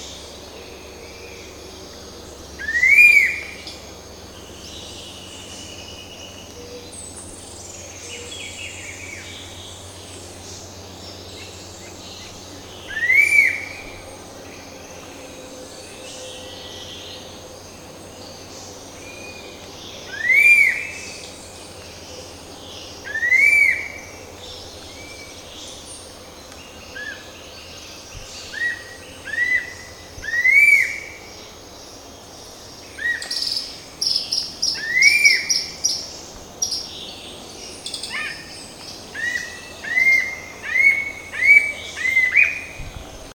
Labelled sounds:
Ochraceous Attila (Attila torridus)
- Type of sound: call